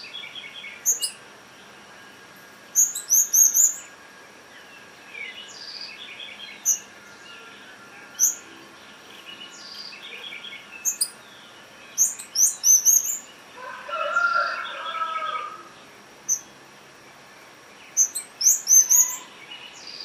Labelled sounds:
Crowned Slaty Flycatcher (Griseotyrannus aurantioatrocristatus)
- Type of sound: song